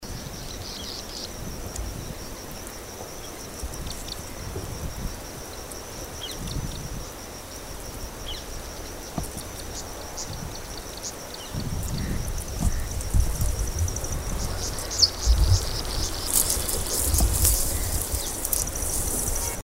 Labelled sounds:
Plain Prinia (Prinia inornata)
- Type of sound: song
- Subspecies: terricolor
- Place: Sultanpur Bird Sanctuary, India
- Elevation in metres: 200
- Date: 2011-03-06
- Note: Two birds in tall reeds next to the jheel, me stomping on some reeds at the end